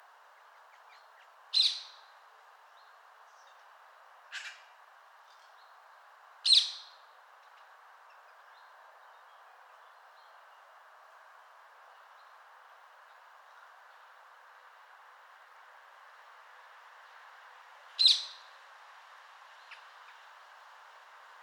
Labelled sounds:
Rose-ringed Parakeet (Psittacula krameri)
- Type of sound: call
- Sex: female, male
- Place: Sausset Park (near Aulnay-sous-Bois), Seine-Saint-Denis, Île-de-France, France
- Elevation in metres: 70
- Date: 2022-04-20 17:00
- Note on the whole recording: wildtronics mono amplified Tascam Dr05 a couple breeding, close to the nest